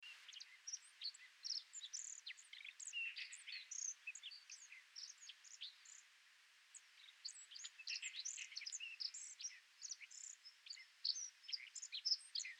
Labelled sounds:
Black-faced Bunting (Emberiza spodocephala)
- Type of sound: song
- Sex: male
- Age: adult
- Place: Shanghai, Cape Nanhui, China
- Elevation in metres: 0
- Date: 2021-04-10 07:44